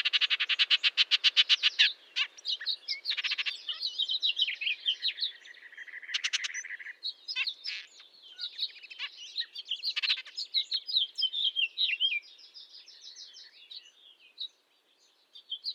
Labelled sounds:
Bullock's Oriole (Icterus bullockii)